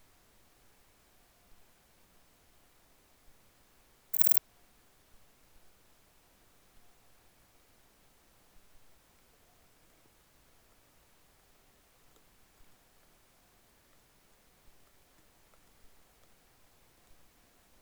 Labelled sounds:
Graceful Bush-cricket (Pachytrachis gracilis)
- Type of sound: ? calling song